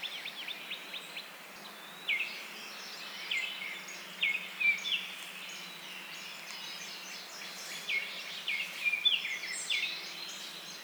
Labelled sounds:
Mourning Warbler (Geothlypis philadelphia)